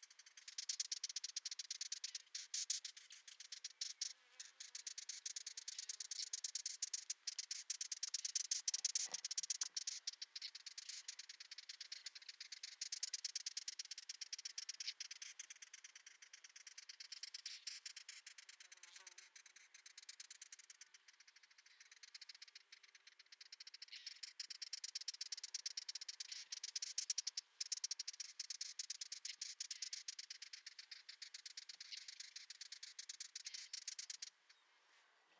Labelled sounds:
Marmora's Warbler (Curruca sarda)